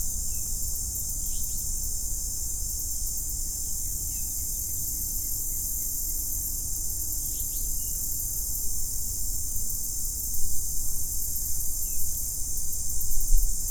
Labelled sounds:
Alder Flycatcher (Empidonax alnorum)
- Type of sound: call, song
- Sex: male
- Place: 1 (near Elm Grove), Bossier Parish, Louisiana, United States
- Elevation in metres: 40
- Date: 2013-08-09 08:06
- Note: As XC215904 Bird slightly to north of three but possibly of same